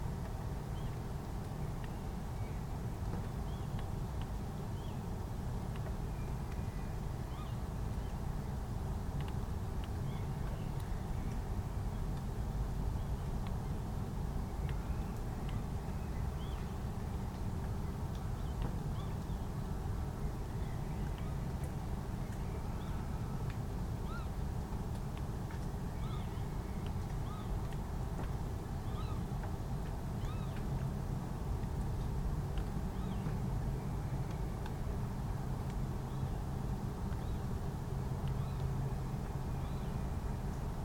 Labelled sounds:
Northern Lapwing (Vanellus vanellus)
- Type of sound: nocturnal flight call
- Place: Marcel Paul (near Vaires-sur-Marne), Seine-et-Marne, Île-de-France, France
- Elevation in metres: 40
- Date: 2024-02-04 05:30